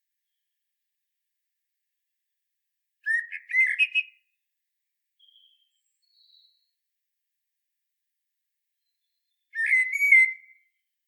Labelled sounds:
Common Blackbird (Turdus merula)
- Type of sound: song